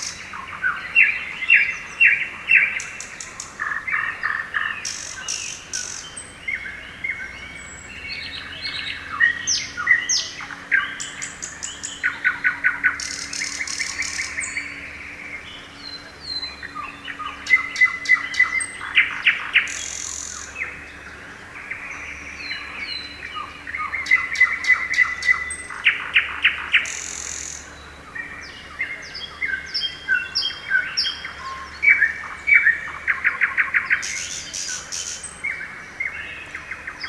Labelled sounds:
Thrush Nightingale (Luscinia luscinia)
- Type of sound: song